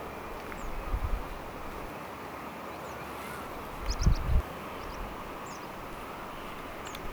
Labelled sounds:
Olive-backed Pipit (Anthus hodgsoni)
- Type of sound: flight call
- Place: Den Haag, Den Haag, Zuid-Holland, Netherlands
- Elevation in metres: 30
- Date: 2023-10-12 12:10